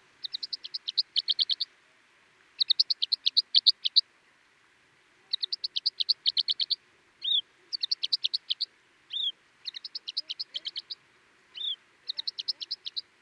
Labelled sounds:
Blanford's Lark (Calandrella blanfordi)